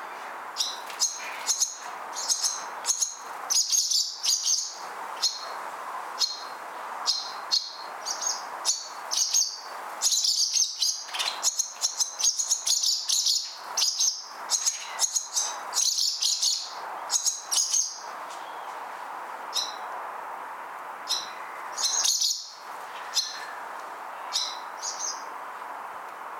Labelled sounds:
Barn Swallow (Hirundo rustica)